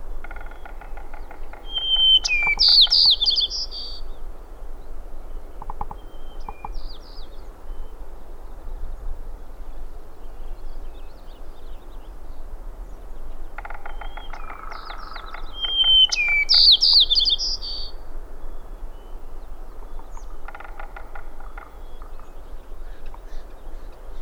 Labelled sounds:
White-crowned Sparrow (Zonotrichia leucophrys)
- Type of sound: song